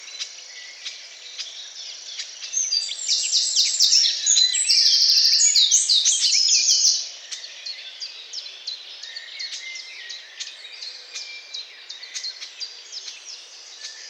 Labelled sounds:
Garden Warbler (Sylvia borin)
- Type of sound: call
- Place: Dampierre-en-Yvelines, Yvelines, Île-de-France, France
- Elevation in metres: 100
- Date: 2020-05-14 05:30